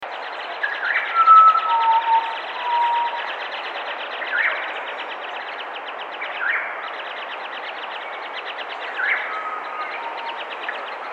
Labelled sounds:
Pied Butcherbird (Cracticus nigrogularis)
- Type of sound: song
- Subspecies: nigrogularis
- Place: Gulpa Island State Forest, NSW, Australia
- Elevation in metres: 100
- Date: 2015-10-14 09:23